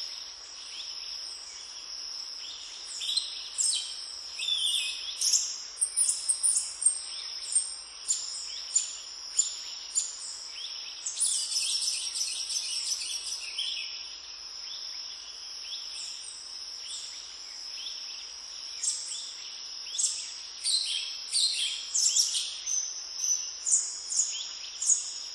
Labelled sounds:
Yellow-legged Thrush (Turdus flavipes)
- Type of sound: song